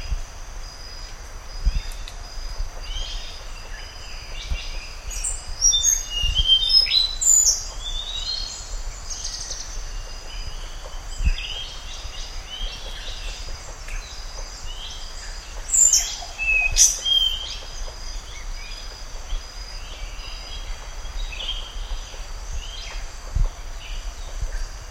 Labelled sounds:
Large Blue Flycatcher (Cyornis magnirostris)
- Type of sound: song